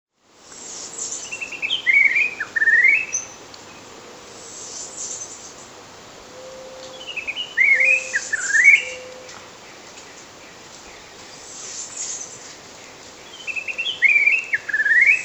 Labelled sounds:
Grey Trembler (Cinclocerthia gutturalis)
- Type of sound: song
- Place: Gros Islet, Gros Islet, St Lucia
- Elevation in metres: 20
- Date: 2018-06-17 15:00